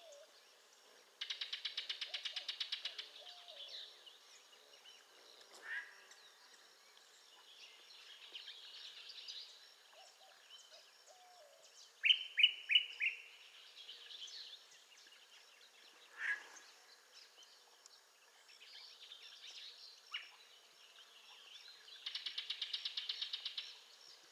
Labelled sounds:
Yellow-breasted Chat (Icteria virens)
- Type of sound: song